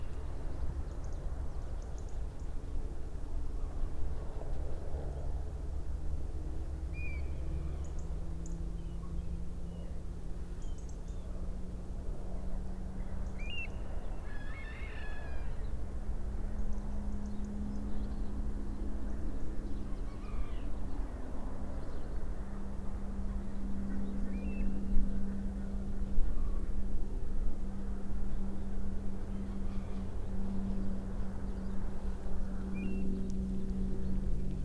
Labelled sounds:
European Golden Plover (Pluvialis apricaria)
- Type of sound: call, flight call
- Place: Ryedale District (near West Heslerton), North Yorkshire, England, United Kingdom
- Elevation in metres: 160
- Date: 2017-10-25 09:22